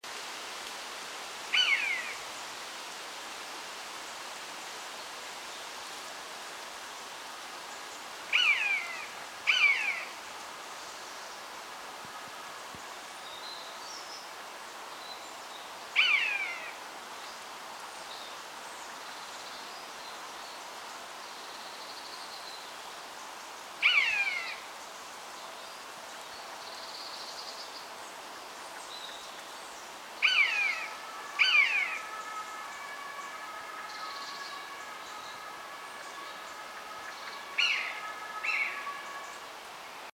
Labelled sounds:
Common Buzzard (Buteo buteo)
- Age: adult
- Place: D, NW, LEV, Opladen. Imbacher Weg, Garten und Gartenbrachen, Germany
- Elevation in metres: 80
- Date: 2020-10-26 18:27